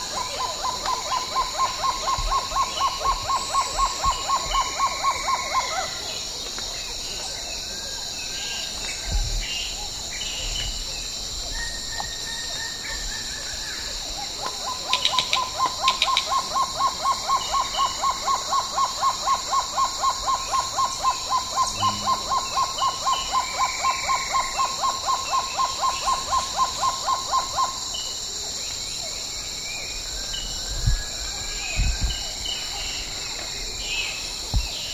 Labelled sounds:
Black-tailed Trogon (Trogon melanurus)